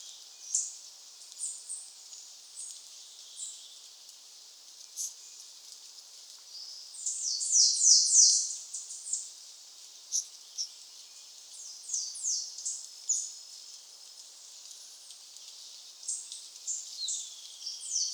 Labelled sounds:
Golden-crowned Warbler (Basileuterus culicivorus)
- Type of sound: song